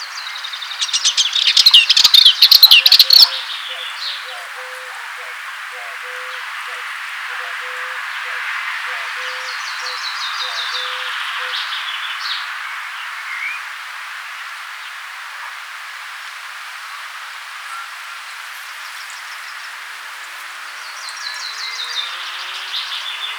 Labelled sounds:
Sardinian Warbler (Curruca melanocephala)